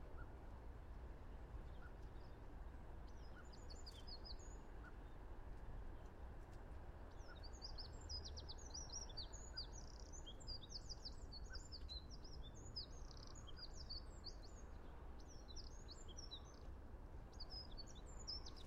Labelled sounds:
Dunnock (Prunella modularis)
- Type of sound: song